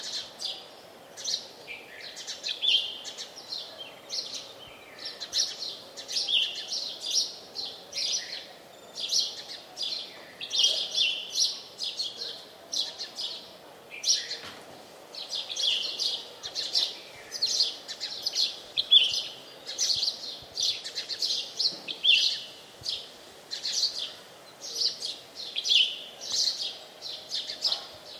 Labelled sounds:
Red-whiskered Bulbul (Pycnonotus jocosus)
- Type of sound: call
- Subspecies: fuscicaudatus
- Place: Kothrud, Pune, Maharashtra, India
- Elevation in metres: 600
- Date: 2011-01-18 07:03
- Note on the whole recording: Brief notes given at regular interval. Sparrows continuously calling in the background.. Habitat: Suburban residential